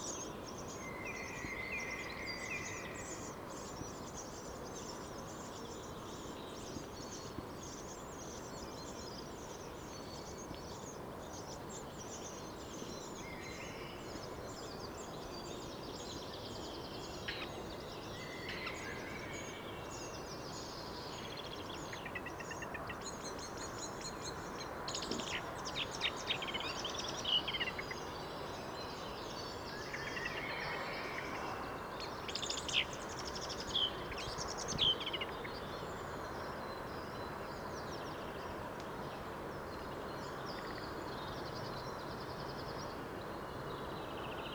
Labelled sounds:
Red-backed Shrike (Lanius collurio)